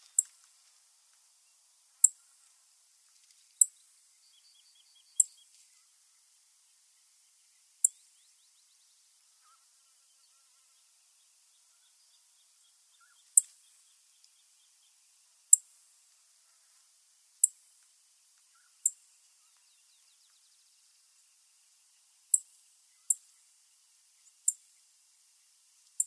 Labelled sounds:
Black-chinned Sparrow (Spizella atrogularis)
- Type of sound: call